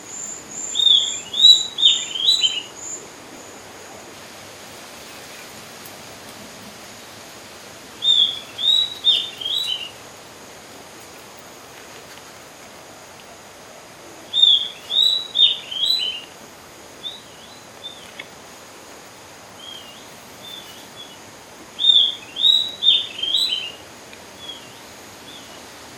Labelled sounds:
Southern Antpipit (Corythopis delalandi)
- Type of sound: song
- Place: Aparecida de Goiânia, Viveiro Madeira Real, Goiás, Brazil
- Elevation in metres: 750
- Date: 2022-02-26 10:36